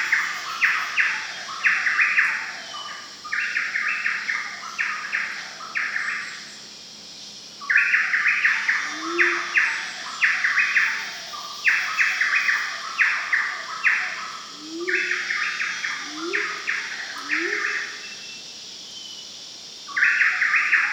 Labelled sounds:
Chowchilla (Orthonyx spaldingii)
- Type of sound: song